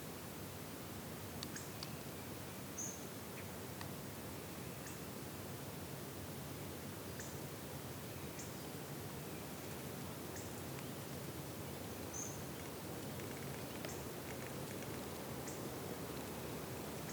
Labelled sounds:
Hawfinch (Coccothraustes coccothraustes)